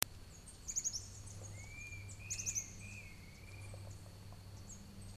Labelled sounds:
Dusky-capped Flycatcher (Myiarchus tuberculifer)
- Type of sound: song
- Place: Laguna de Pedro Palo, Cundinamarca, Colombia
- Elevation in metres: 1700
- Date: 2009-10-13
- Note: Former mystery 1745